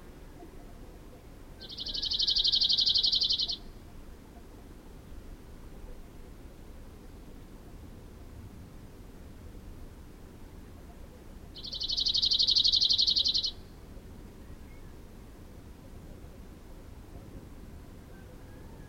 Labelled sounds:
Cirl Bunting (Emberiza cirlus)
- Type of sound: song